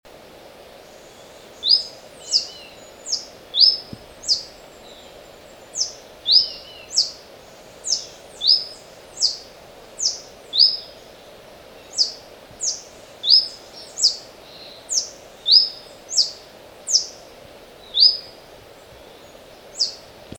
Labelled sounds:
Yellow-throated Bush Tanager (Chlorospingus flavigularis)
- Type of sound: song
- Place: Pava Negra Nature Reserve - Florencia, Caquetá., Colombia
- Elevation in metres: 1400
- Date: 2021-12-30 12:00